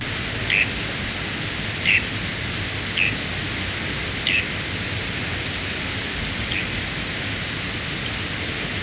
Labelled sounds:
Whiskered Tern (Chlidonias hybrida)
- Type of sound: flight call
- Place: Boardwalk hide, Mai Po Nature Reserve, Hong Kong, China
- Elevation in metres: 0
- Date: 1991-04-08